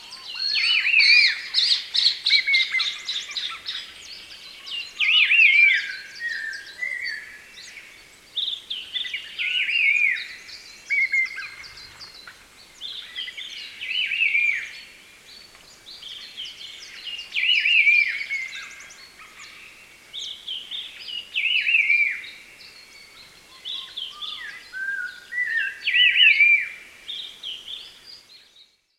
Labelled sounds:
Black-faced Laughingthrush (Trochalopteron affine)
- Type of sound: song